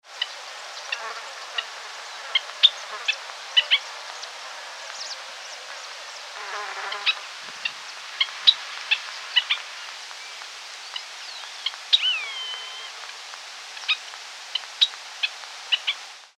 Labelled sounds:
Warbling Doradito (Pseudocolopteryx flaviventris)
- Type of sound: call
- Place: Saladillo, Buenos Aires, Argentina